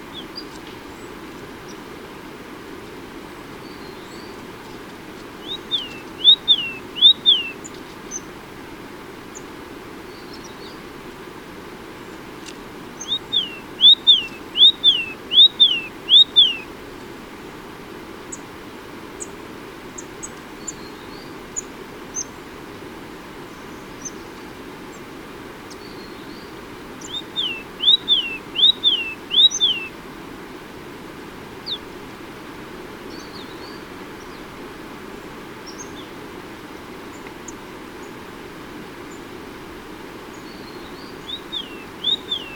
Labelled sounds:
Green-backed Tit (Parus monticolus)
- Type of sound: song